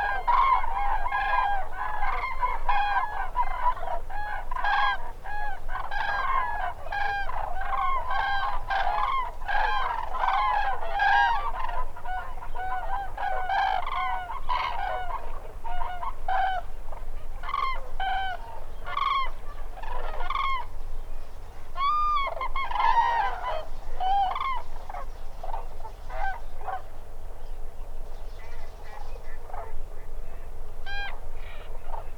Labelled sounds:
Common Crane (Grus grus)
- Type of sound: call